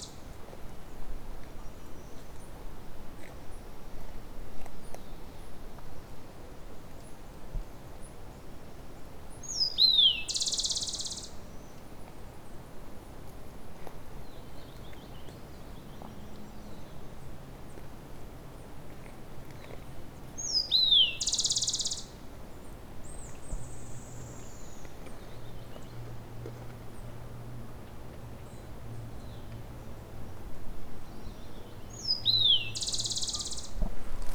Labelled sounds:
Rufous-collared Sparrow (Zonotrichia capensis)
- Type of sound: song